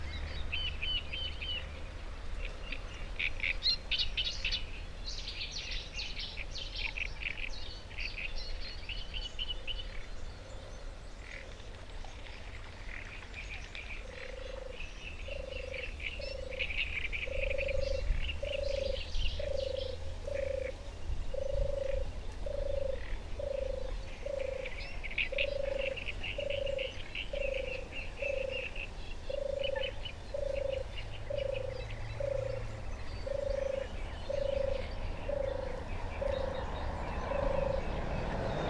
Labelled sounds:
European Turtle Dove (Streptopelia turtur)
- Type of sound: song
- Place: Enna, Provincia di Enna, Sicilia, Italy
- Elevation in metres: 700
- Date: 2015-05-08 12:00
- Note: Recorded some 50 meters from Lago di Pergusa and in the direction of the lake, a tree standing between the lake and the recorder. Telinga Pro V and Stereo DAT mic, no filtering. The turtur dove (Streptopelia turtur) is first heard very weakly around 0:10, then clearly from around 0:17